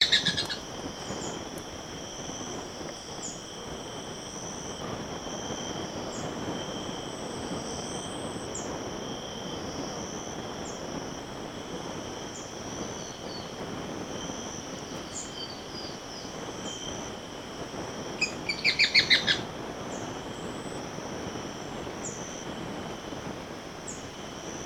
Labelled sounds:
Black Manakin (Xenopipo atronitens)
- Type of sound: call
- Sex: male
- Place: Porto Grande, Porto Grande, Amapá, Brazil
- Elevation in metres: 90
- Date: 2016-03-19 08:00